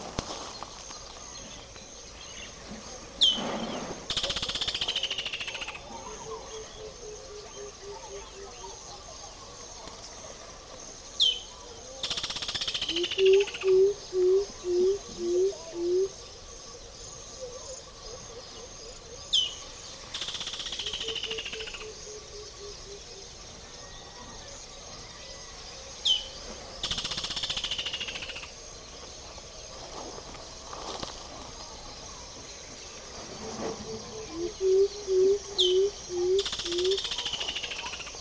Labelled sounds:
Black-throated Coucal (Centropus leucogaster)
- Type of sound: call